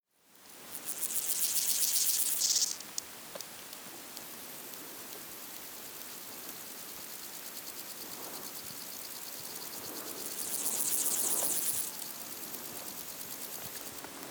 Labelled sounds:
Uhagon's Grasshopper (Omocestus uhagonii)
- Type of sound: calling song, courtship song
- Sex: male
- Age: adult
- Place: Tierra de Segovia (near El Espinar), Segovia, Castilla y León, Spain
- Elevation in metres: 2000
- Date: 2017-07-14 19:00
- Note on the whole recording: Same individual as XC779291 A male next to a female. Temperature unknown. High-pass filtered. dr100mkIII + me66